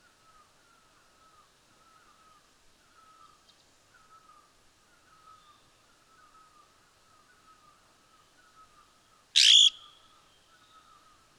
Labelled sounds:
Slaty-headed Parakeet (Psittacula himalayana)
- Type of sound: call